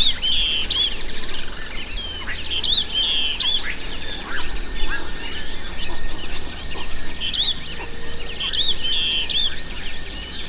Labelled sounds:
Yellow-bellied Elaenia (Elaenia flavogaster)
- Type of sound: dawn song